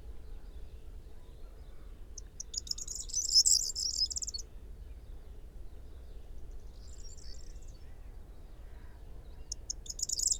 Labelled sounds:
Corn Bunting (Emberiza calandra)
- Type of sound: song